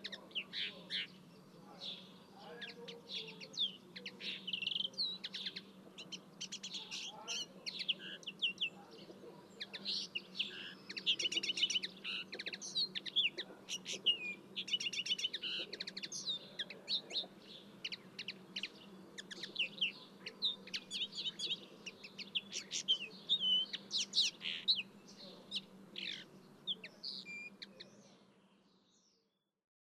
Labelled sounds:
Common Linnet (Linaria cannabina)
- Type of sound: song